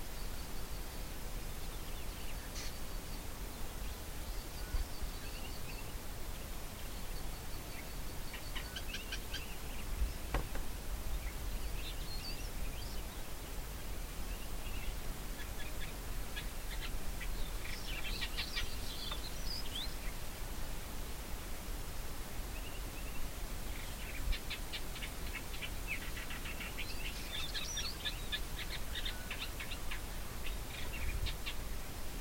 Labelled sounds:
Great Reed Warbler (Acrocephalus arundinaceus)
- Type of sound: song